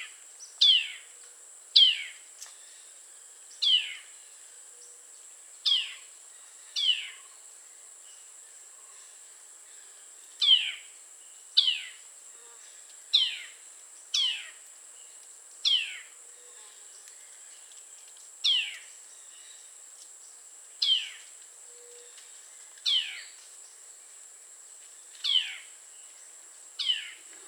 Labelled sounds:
Moustached Wren (Pheugopedius genibarbis)
- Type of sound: call